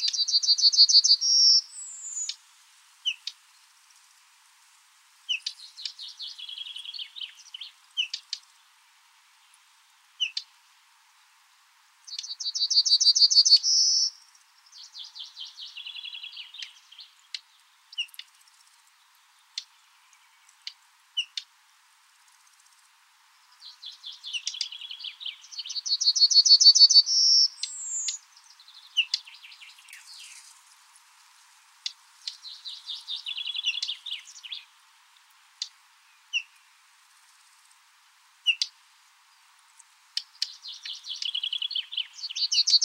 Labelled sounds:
Whinchat (Saxicola rubetra)
- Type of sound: call